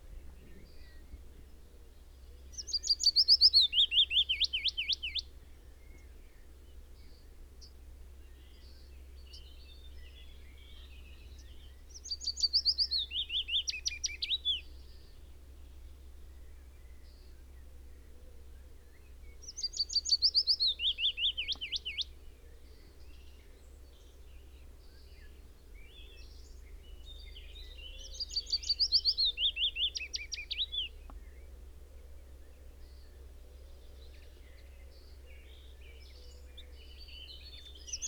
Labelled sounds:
Willow Warbler (Phylloscopus trochilus)
- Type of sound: song
- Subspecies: trochilus
- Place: Ryedale District (near West Lutton), North Yorkshire, England, United Kingdom
- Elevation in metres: 90
- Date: 2021-05-14 07:31